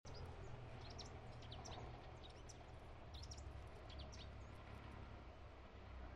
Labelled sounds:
Giant Conebill (Conirostrum binghami)
- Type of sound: call
- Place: Middle Cerro Tunari, Cochabamba dept., Bolivia
- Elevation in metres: 3400
- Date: 2016-09-11 12:00
- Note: Calls from one of a pair of birds